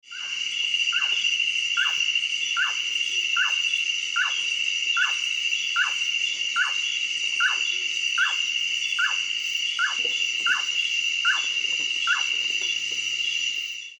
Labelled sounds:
Brown Nightjar (Veles binotatus)
- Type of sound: song
- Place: Kakum NP, Ghana
- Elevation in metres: 140
- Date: 2017-11-04 18:13